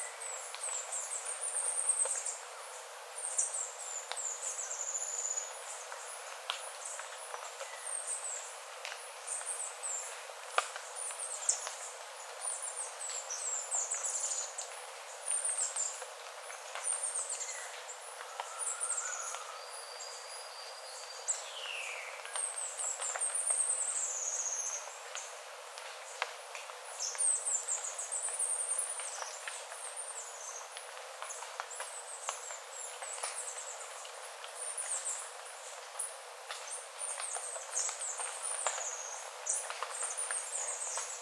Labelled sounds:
Handsome Flycatcher (Nephelomyias pulcher)
- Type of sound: call